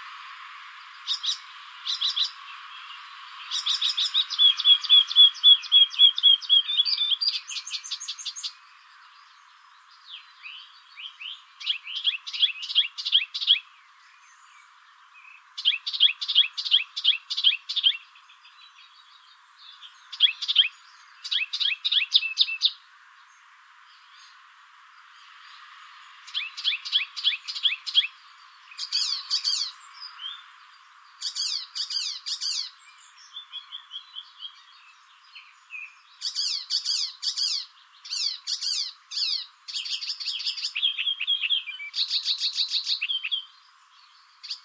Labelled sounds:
Icterine Warbler (Hippolais icterina)
- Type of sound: song